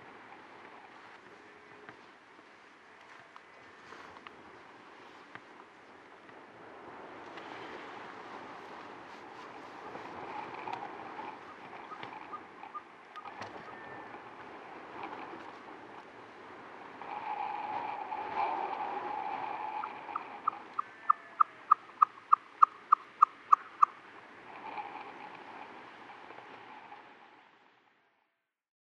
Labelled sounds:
Least Seedsnipe (Thinocorus rumicivorus)
- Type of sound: song